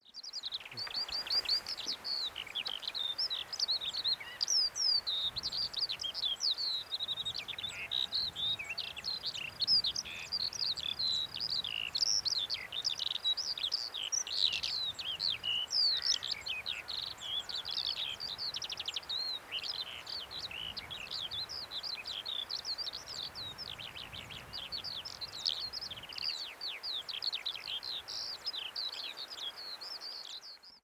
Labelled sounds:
Eurasian Skylark (Alauda arvensis)
- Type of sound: song
- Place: Bergantiños (near Laxe), A Coruña, Galicia, Spain
- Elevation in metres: 0
- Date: 2017-07-05 08:30